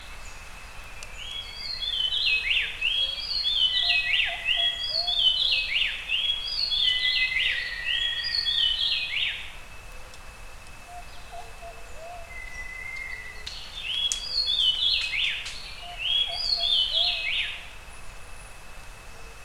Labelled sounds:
Spot-breasted Wren (Pheugopedius maculipectus)
- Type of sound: ID certainty 90%. (Archiv. tape 162 side B track 16 seq. A)